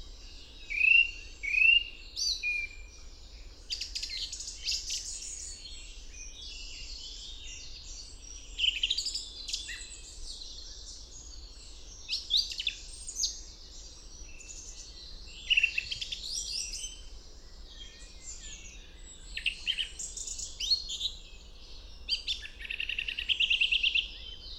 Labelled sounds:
Song Thrush (Turdus philomelos)